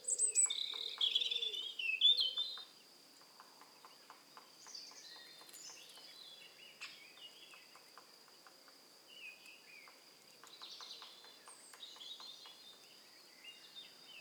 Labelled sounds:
European Robin (Erithacus rubecula)
- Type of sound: song